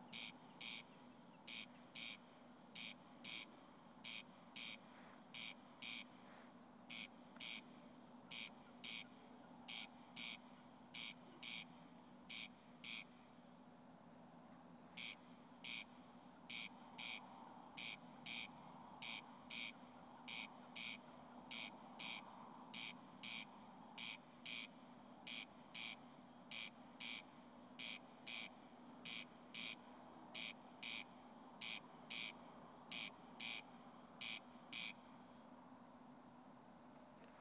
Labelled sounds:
Corn Crake (Crex crex)
- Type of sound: song